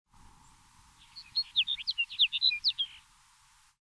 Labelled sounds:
Sagebrush Sparrow (Artemisiospiza nevadensis)
- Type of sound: song
- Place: Quilomene Wildlife Area, Kittitas Co., WA, United States
- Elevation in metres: 640
- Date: 2009-05-03 14:11